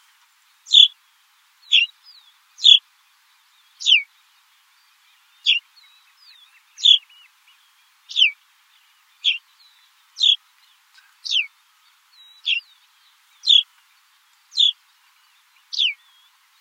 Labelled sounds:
Plain-backed Pipit (Anthus leucophrys)
- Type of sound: song
- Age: adult
- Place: Elias Motsoaledi Local Municipality (near Ntwane), Sekhukhune District Municipality, Limpopo, South Africa
- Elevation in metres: 1100
- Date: 2023-11-12 06:30